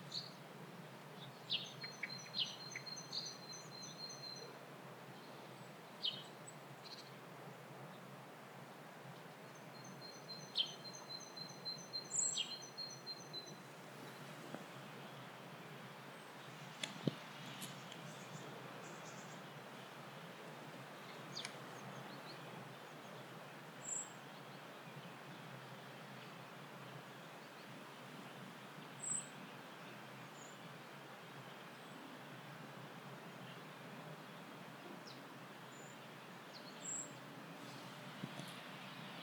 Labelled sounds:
Eurasian Tree Sparrow (Passer montanus)
- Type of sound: call